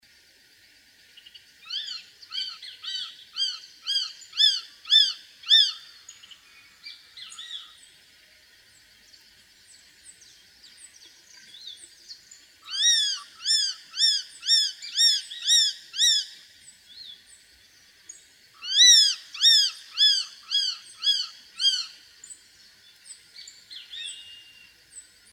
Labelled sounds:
Roadside Hawk (Rupornis magnirostris)
- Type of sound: song
- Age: adult
- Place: Fusagasugá, Cundinamarca, Barrio Manila, Colombia
- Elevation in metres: 1699
- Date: 2019-06-09 07:29
- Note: Noise reduction. Slight audio amplification. Adult building nest in tree canopy at 20m height